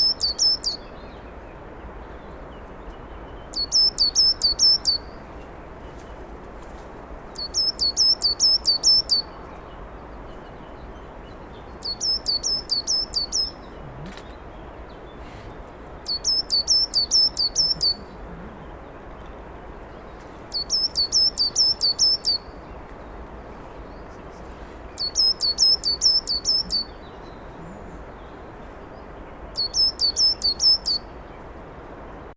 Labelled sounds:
Coal Tit (Periparus ater)
- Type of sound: song